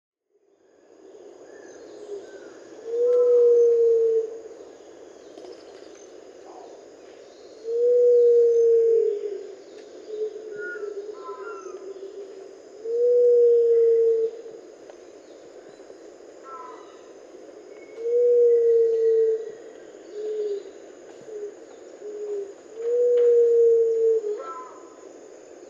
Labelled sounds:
Grey-chested Dove (Leptotila cassinii)
- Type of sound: song
- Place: Plantation trail, Panama
- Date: 2015-02-21 6:00